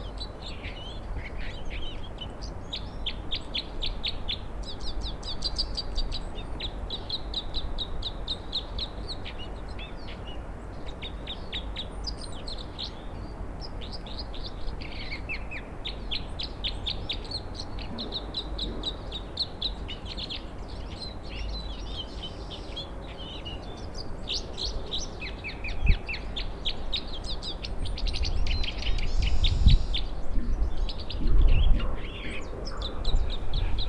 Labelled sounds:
Two-barred Crossbill (Loxia leucoptera)
- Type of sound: song